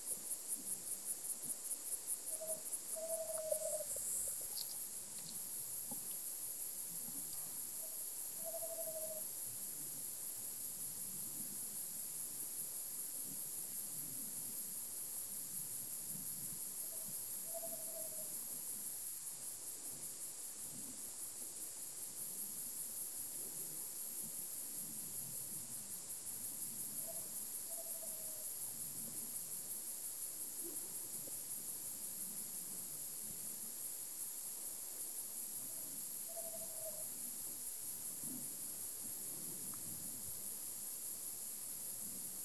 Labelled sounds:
Western Screech Owl (Megascops kennicottii)
- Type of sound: call
- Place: Coleman Canyon, Kittitas County, Washington, United States
- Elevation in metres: 750
- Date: 2015-06-27 23:00